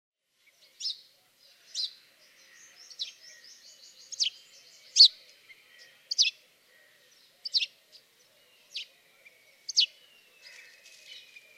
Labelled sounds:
House Sparrow (Passer domesticus)
- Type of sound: call, song
- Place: Jodhpur, Jodhpur, Rajasthan, India
- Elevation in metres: 220
- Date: 2019-02-24 07:30